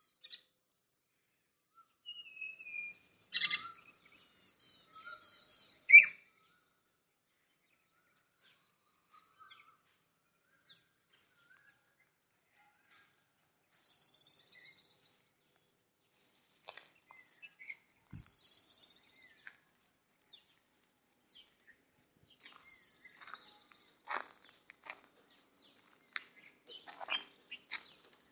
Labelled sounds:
Jacobin Cuckoo (Clamator jacobinus)
- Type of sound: song
- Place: Punjpur, Dungarpur, Rajasthan, India
- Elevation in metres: 220
- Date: 2017-07-10